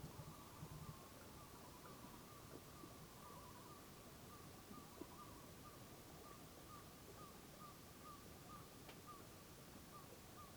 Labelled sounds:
Common Loon (Gavia immer)